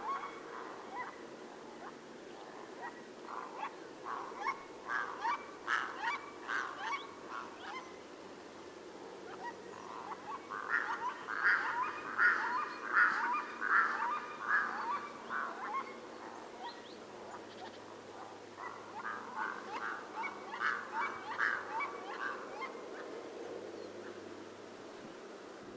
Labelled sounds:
Red-throated Loon (Gavia stellata)
- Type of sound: song